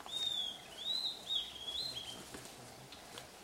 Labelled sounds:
Southern Antpipit (Corythopis delalandi)
- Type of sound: song
- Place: Reserva Ecológica de Guapi Açu (REGUA), RJ, Brazil
- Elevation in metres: 30
- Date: 2016-04-16 10:30